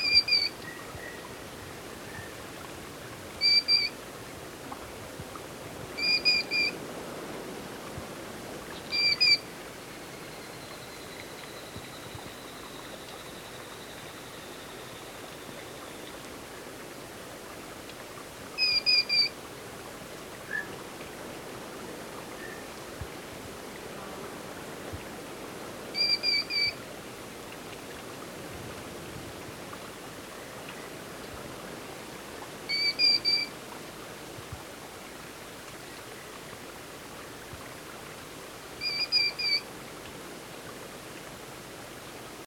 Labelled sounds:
Paramillo Tapaculo (Scytalopus canus)